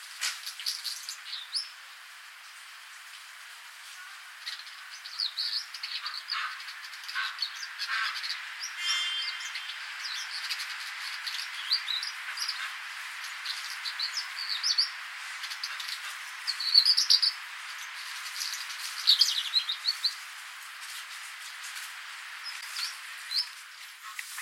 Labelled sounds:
Black Redstart (Phoenicurus ochruros)